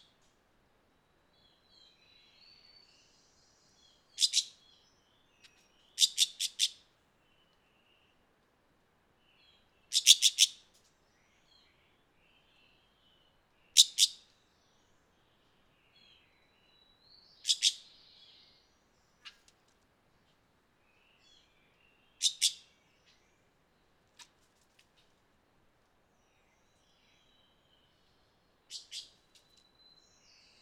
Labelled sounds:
Yellow-billed Blue Magpie (Urocissa flavirostris)
- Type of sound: call